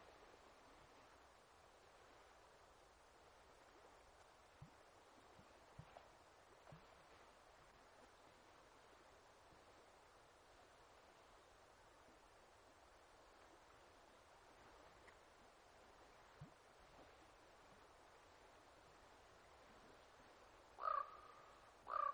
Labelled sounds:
Northern Raven (Corvus corax)
- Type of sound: call